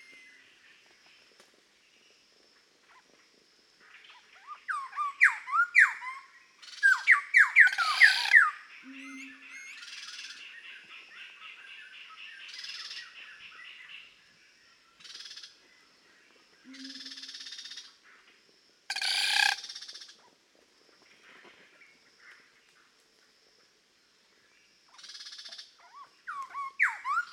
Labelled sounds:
Spotted Thrush-Babbler (Illadopsis turdina)
- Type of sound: song